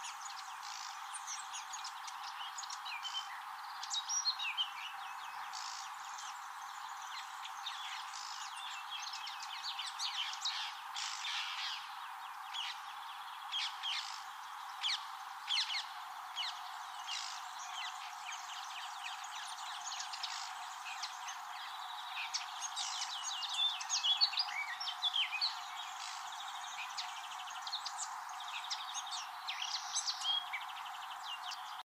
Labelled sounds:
Sedge Warbler (Acrocephalus schoenobaenus)